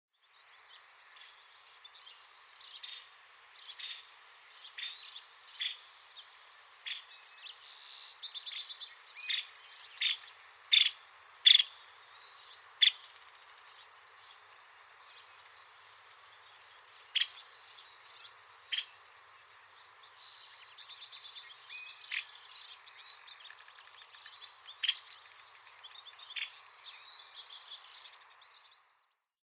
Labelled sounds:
Nuttall's Woodpecker (Dryobates nuttallii)
- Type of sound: flight call
- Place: San Diego, San Diego County, California, United States
- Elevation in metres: 10
- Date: 2012-03-11 14:44